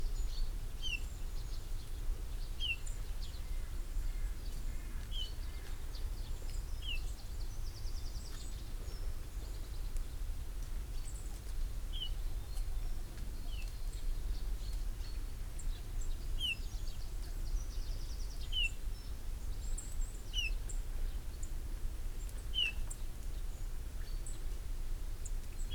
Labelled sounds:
Eurasian Bullfinch (Pyrrhula pyrrhula)
- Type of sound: call
- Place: Ryedale District (near West Lutton), North Yorkshire, England, United Kingdom
- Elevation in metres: 100
- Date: 2011-11-20 08:52